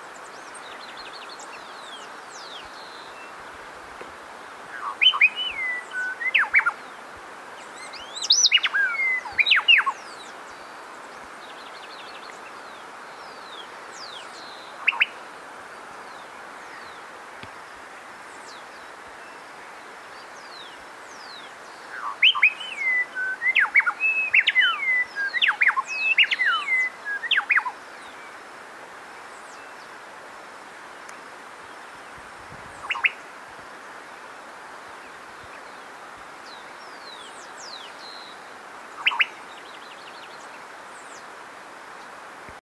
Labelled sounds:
Whiskered Wren (Pheugopedius mystacalis)
- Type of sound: song